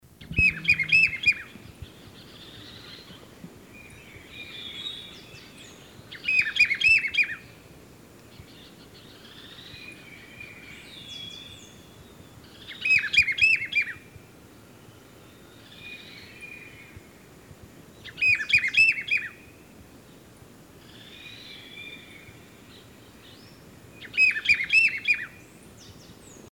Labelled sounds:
Rufous-browed Peppershrike (Cyclarhis gujanensis)
- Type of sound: song
- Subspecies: virenticeps
- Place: Loja: Tambo Negro 10 km E Macará, Ecuador
- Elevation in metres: 650
- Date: 1991-02-05 11:45